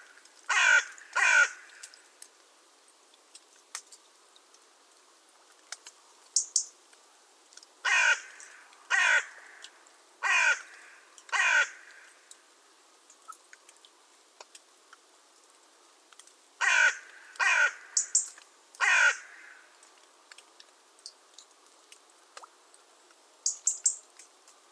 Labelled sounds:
Hooded Crow (Corvus cornix)
- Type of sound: call